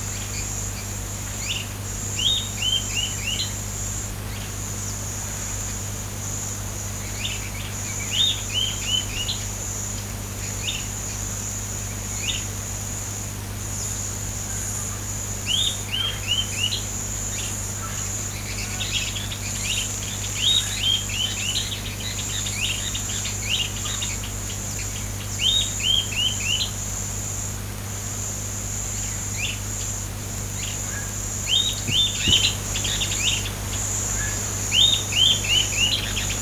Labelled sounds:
Yungas Tyrannulet (Phyllomyias weedeni)
- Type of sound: song